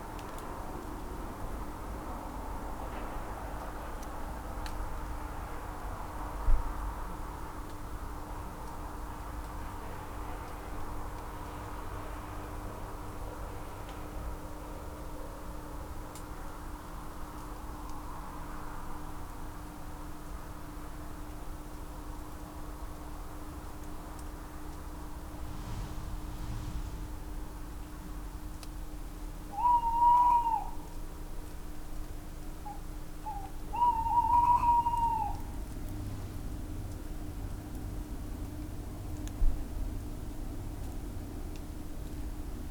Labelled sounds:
Tawny Owl (Strix aluco)
- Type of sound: call